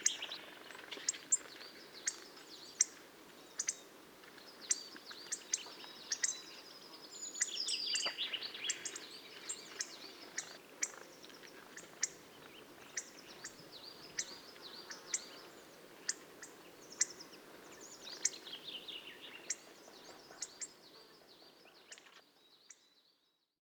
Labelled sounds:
Hawfinch (Coccothraustes coccothraustes)
- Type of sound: call